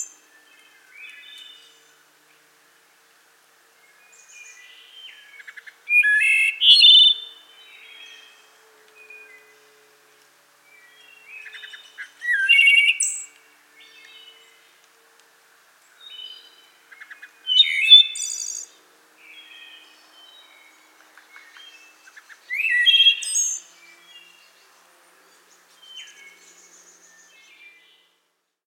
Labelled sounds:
Wood Thrush (Hylocichla mustelina)
- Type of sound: song